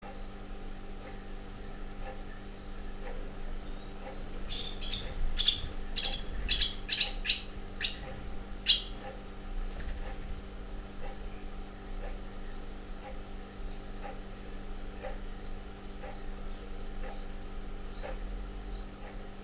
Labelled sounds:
Barn Swallow (Hirundo rustica)
- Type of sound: call, flight call, song
- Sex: female, male
- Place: chiclana, cádiz, andalucía, Spain
- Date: 2017-03-20